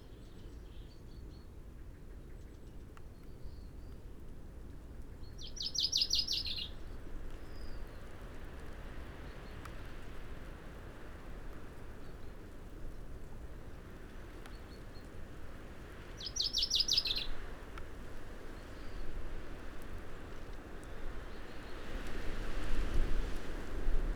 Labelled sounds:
Common Chaffinch (Fringilla coelebs)
- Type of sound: song